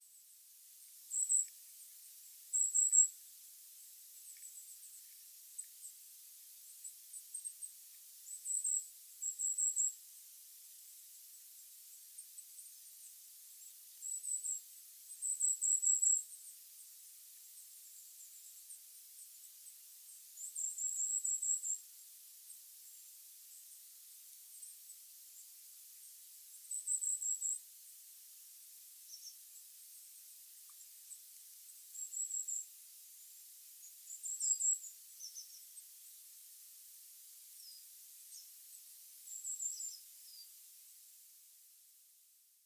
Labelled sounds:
Common Firecrest (Regulus ignicapilla)
- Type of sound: call
- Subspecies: ignicapilla
- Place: Le Gralet, Péron, Ain, France
- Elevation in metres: 1450
- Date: 2014-07-27 10:00
- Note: Two birds together